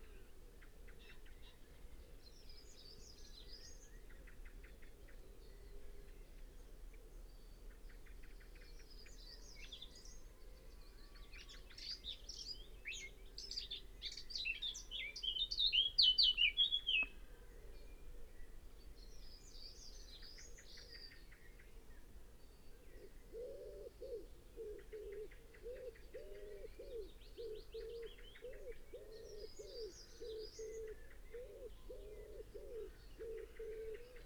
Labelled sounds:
Eurasian Blackcap (Sylvia atricapilla)
- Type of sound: song